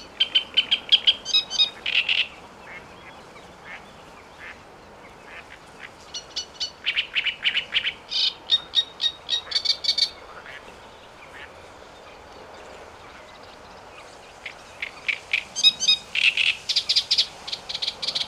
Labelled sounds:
Great Reed Warbler (Acrocephalus arundinaceus)
- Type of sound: song